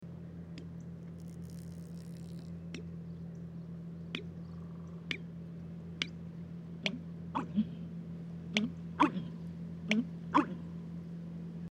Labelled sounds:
American Bittern (Botaurus lentiginosus)
- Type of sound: song
- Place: Lambert, Quitman County, Mississippi, United States
- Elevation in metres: 50
- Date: 2016-04-02 11:30
- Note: Bird seen out in open at first. Waded into vegetation then began to vocalize